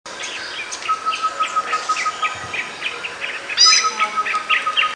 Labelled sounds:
Yellow-whiskered Greenbul (Eurillas latirostris)
- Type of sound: song
- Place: Kibale Forest National Park, Bunyoro, Uganda
- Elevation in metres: 1300
- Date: 2012-08-30 11:30